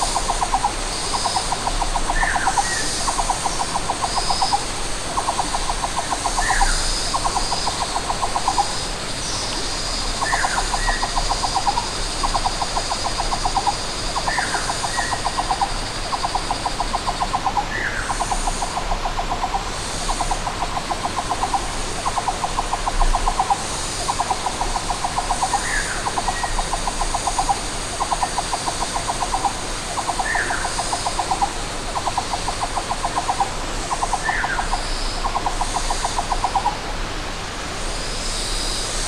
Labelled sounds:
Chinese Barbet (Psilopogon faber)
- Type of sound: song